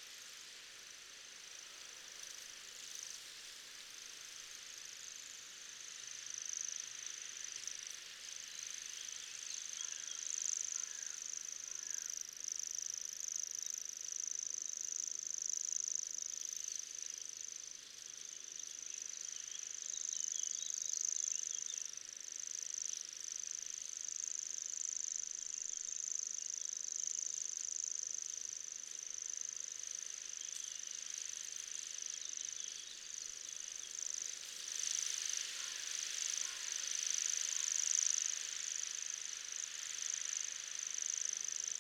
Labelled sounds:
Common Grasshopper Warbler (Locustella naevia)
- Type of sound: song